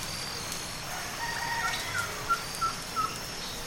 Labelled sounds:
Ferruginous Pygmy Owl (Glaucidium brasilianum)
- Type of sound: call
- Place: Waqanki Lodge, Peru
- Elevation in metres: 1000
- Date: 2014-05-18 13:00
- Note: Several were calling here but this one remained in a grove of trees unseen